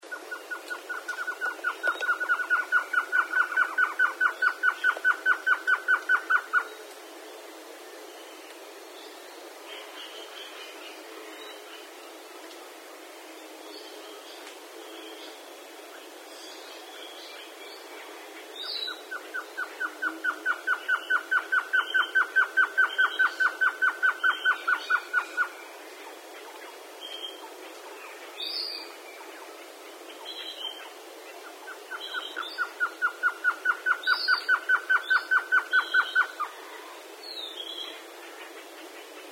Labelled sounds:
Blue-crowned Trogon (Trogon curucui)
- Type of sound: song
- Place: Fazenda Natureza, Nova Bandeirantes - MT, Brazil
- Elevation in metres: 170
- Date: 2008-08-07 07:17